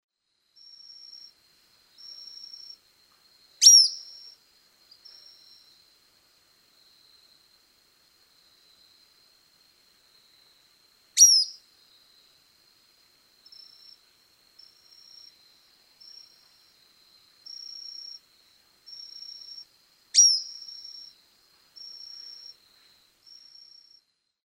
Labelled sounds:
Social Flycatcher (Myiozetetes similis)
- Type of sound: call
- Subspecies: pallidiventris
- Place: Yacutinga Lodge, Andresito, Misiones, Argentina